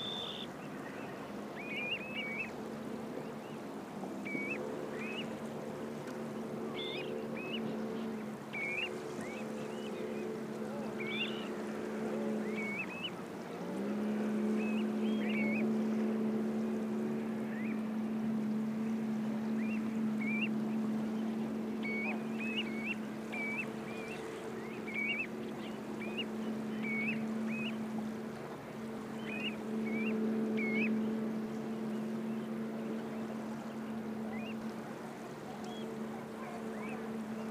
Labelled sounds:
Common Ringed Plover (Charadrius hiaticula)